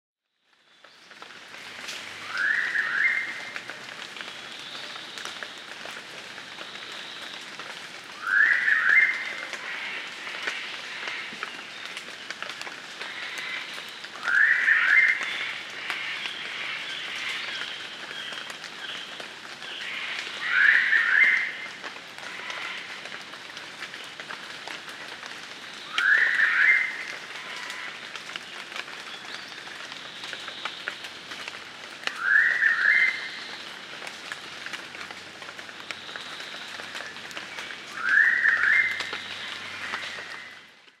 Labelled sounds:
Noisy Pitta (Pitta versicolor)
- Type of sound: song
- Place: Koah, Queensland, Australia
- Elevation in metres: 420
- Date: 2013-11-25 07:30
- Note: Loud rain drops